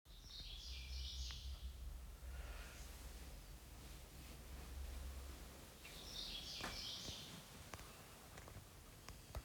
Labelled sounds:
House Bunting (Emberiza sahari)